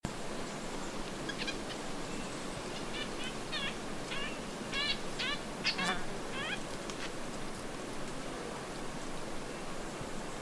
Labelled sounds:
Red-breasted Nuthatch (Sitta canadensis)
- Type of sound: single bird foraging on alders, wing sounds as well. Near middle is flycatch and bill snap of a PSFL Recorded on a Marantz PMD661 recorder using a Sennheiser ME66 microphone. playback-used:no